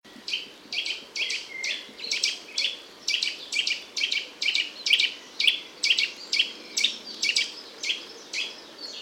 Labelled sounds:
Eurasian Nuthatch (Sitta europaea)
- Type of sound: call
- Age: adult
- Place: Geel, Antwerpen, Vlaanderen, Belgium
- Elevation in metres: 20
- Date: 2020-04-28 12:35